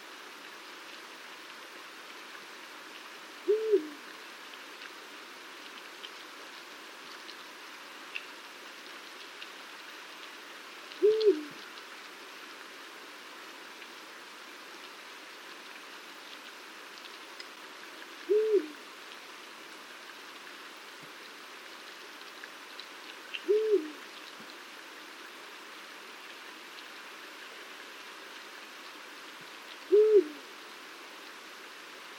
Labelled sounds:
Eurasian Eagle-Owl (Bubo bubo)
- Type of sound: call